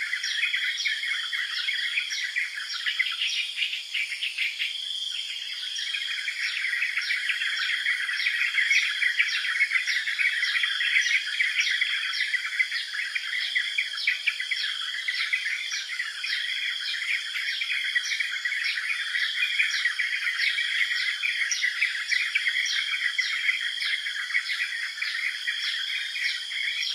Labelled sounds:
Yellow-vented Bulbul (Pycnonotus goiavier)
- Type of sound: song